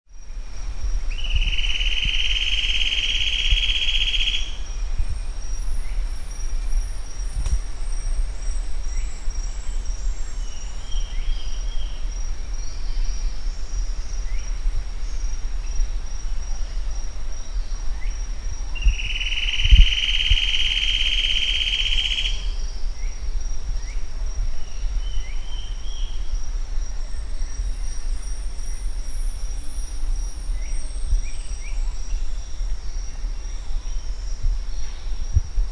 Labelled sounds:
Chestnut-belted Gnateater (Conopophaga aurita)
- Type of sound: Song
- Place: Otorongo Lodge, Loreto, Peru
- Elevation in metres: 100
- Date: 2010-06-02 7:05
- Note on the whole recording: After playback. Male